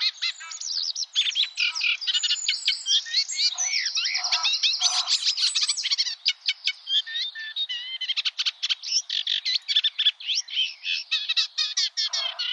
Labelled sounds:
Eurasian Reed Warbler (Acrocephalus scirpaceus)
- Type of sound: song